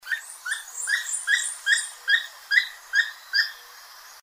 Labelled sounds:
Buff-throated Tody-Tyrant (Hemitriccus rufigularis)
- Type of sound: call
- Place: Morro de Calzada, Peru
- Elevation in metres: 1000
- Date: 2011-01-04